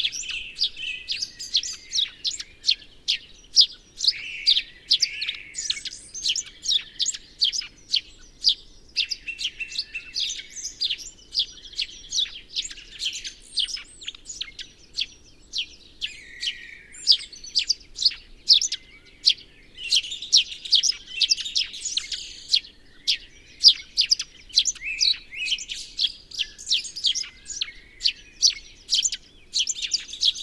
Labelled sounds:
Eurasian Tree Sparrow (Passer montanus)
- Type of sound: call